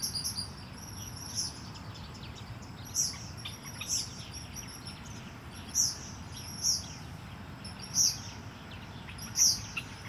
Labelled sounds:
Scissor-tailed Flycatcher (Tyrannus forficatus)